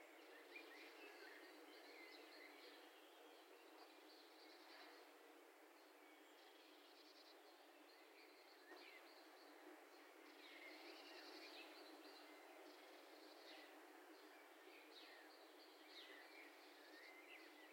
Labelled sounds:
House Sparrow (Passer domesticus)